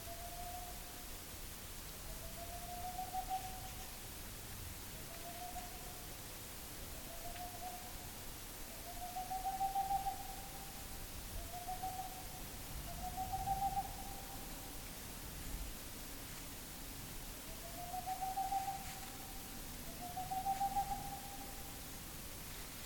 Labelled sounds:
Boreal Owl (Aegolius funereus)
- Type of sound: song